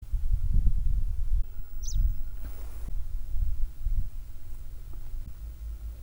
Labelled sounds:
Pallas's Reed Bunting (Emberiza pallasi)
- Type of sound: alarm call, flight call
- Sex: male
- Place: Surgutsky District, Khanty-Mansiyskiy avtonomnyy okrug, Russian Federation
- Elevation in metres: 100
- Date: 2018-06-02 18:30